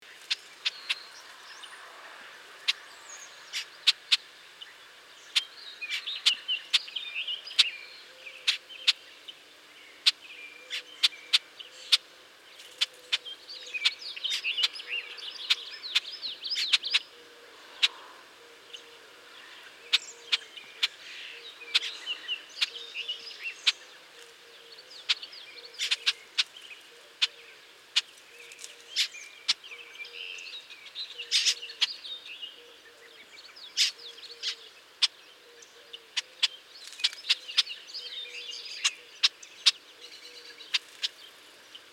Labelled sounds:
Red-winged Blackbird (Agelaius phoeniceus)
- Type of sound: alarm call
- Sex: female
- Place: Dordt College Prairie, Sioux, Iowa, United States
- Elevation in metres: 440
- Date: 2013-07-14 06:47
- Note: Agitated call from a female bird in a small patch of restored tallgrass prairie. Recorded with Olympus LS-10S and homemade parabolic reflector. Filtered below 700Hz for traffic/wind